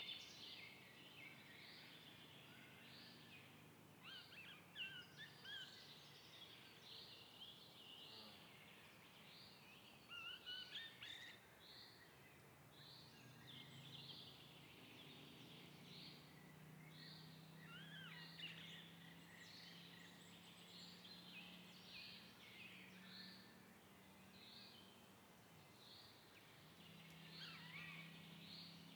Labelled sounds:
Common Blackbird (Turdus merula)